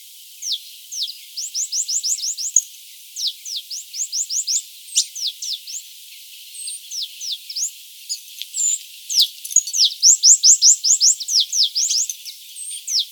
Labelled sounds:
Chaco Sparrow (Rhynchospiza strigiceps)
- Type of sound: call, song
- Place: José de la Quintana, Santa María, Córdoba, Argentina
- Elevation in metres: 500
- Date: 2023-07-29 10:00